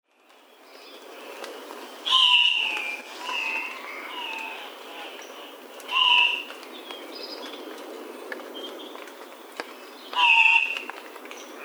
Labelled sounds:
Andean Cock-of-the-rock (Rupicola peruvianus)
- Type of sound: call, song
- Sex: male
- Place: Reserva Las Tangaras, Mindo, Pichincha, Ecuador
- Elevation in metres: 1400
- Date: 2013-12-13 06:12
- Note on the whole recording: Three (or more?) males vocalizing at the lek. Habitat: primary forest